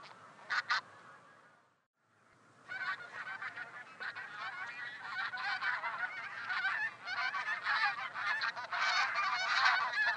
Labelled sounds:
Taiga Bean Goose (Anser fabalis)
- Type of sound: call